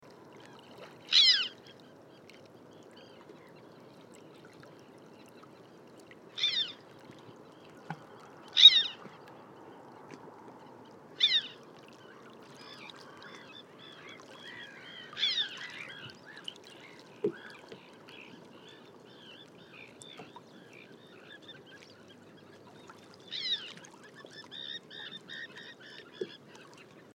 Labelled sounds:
Black Tern (Chlidonias niger)
- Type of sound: call, flight call
- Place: Hålsjöviken, Hudiksvall County, Gävleborgs län, Sweden
- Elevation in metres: 40
- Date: 2021-05-24 20:59